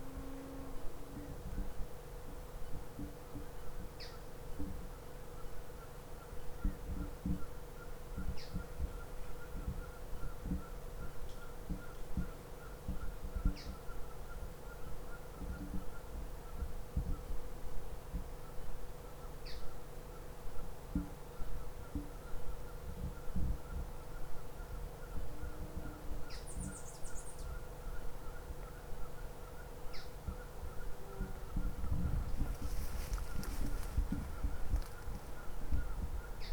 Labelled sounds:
Masked Trogon (Trogon personatus)